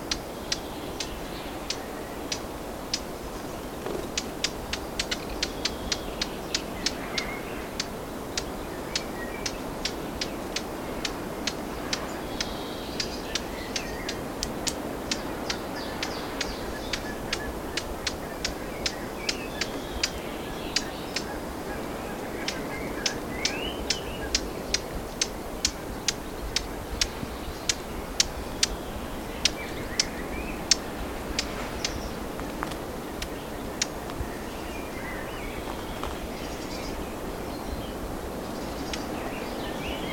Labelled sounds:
Lesser Whitethroat (Curruca curruca)
- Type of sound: call